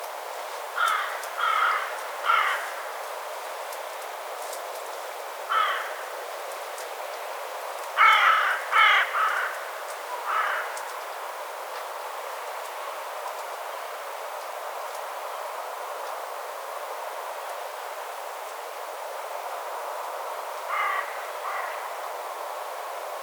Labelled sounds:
Carrion Crow (Corvus corone)
- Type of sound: call
- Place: Baikal Ringing Station, Tankhoy, Irkutsk, Russian Federation
- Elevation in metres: 440
- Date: 2018-05-22 14:59